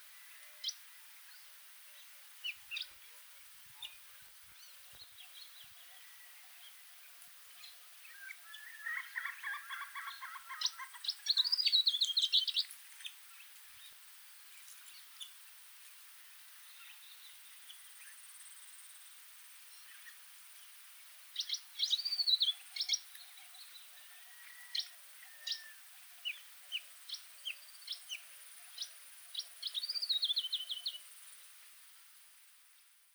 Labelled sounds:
Senegal Eremomela (Eremomela pusilla)
- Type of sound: call